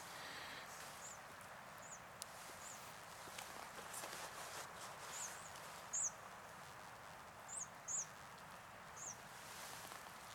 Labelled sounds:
Hawfinch (Coccothraustes coccothraustes)
- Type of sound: flight call
- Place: Flamborough Head, East Yorkshire, UK, United Kingdom
- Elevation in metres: 40
- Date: 2020-10-15 08:37
- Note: Calls of two birds flying overhead, unseen